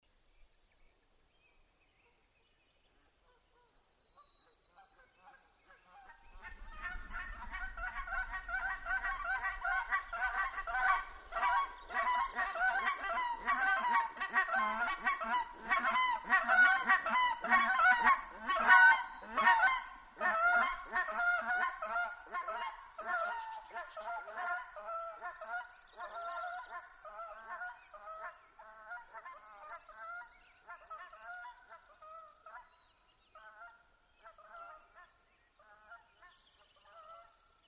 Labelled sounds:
Canada Goose (Branta canadensis)
- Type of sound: flight call
- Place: Lower Kantishna River, Alaska, United States
- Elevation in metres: 168
- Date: 2011-06-11
- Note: Two individuals fly over the microphone. Boreal lowland habitat with muskeg and spruce forest. Fire had moved through the area in 2010